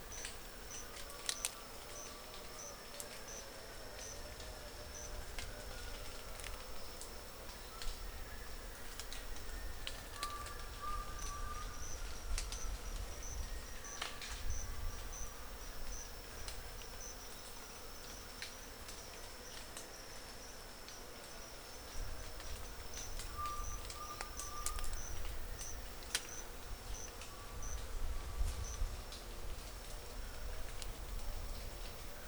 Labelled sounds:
Undulated Tinamou (Crypturellus undulatus)
- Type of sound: song